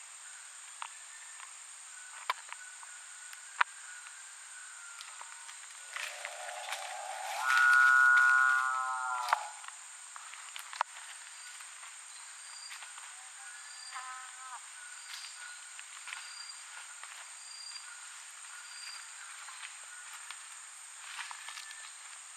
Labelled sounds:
Capuchinbird (Perissocephalus tricolor)
- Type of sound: call